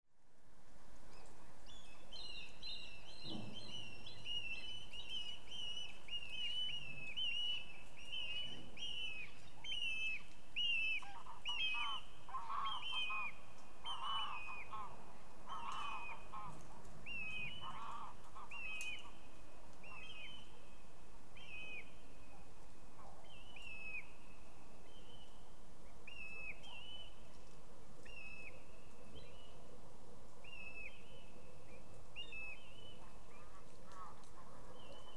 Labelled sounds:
Grey Plover (Pluvialis squatarola)
- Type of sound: call, flight call
- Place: Akcja Siemianowka Bird Ringing Station (near Siemianowka), Podlaskie Voivodeship, Poland
- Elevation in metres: 150
- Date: 2020-10-29 18:00